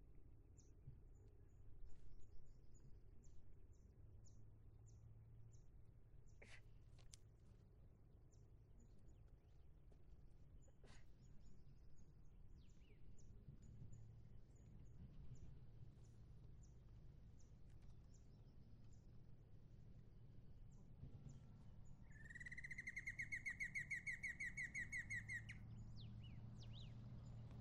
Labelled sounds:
Giant Antshrike (Batara cinerea)
- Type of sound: song